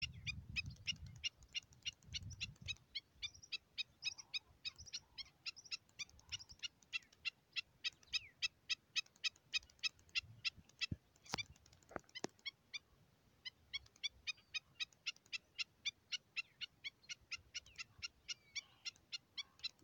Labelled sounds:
Black-necked Stilt (Himantopus mexicanus)
- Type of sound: alarm call
- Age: adult
- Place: José Ángel Lamas, Municipio José Ángel Lamas, Aragua, Venezuela
- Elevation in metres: 440
- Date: 2020-06-06 11:30